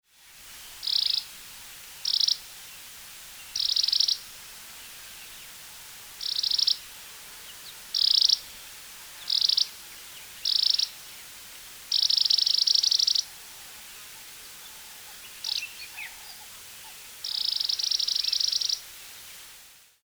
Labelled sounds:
Jameson's Firefinch (Lagonosticta rhodopareia)
- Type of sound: call
- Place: Nanzhila plains, Kafue National Park, Southern Province, Zambia
- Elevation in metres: 1000
- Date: 2020-07-11